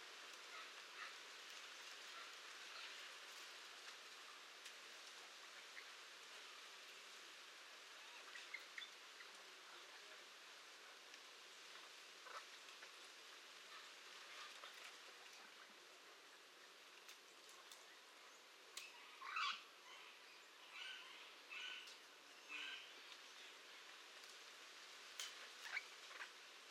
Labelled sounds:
Lilac-crowned Amazon (Amazona finschi)
- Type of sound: call